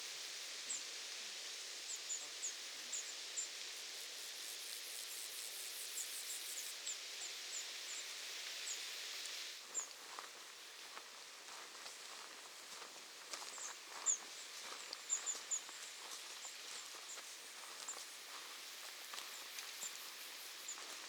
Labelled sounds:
Olive-backed Pipit (Anthus hodgsoni)
- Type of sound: call
- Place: Tosontsengel, Zavkhan, Mongolia
- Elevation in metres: 1700
- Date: 2022-09-08 12:00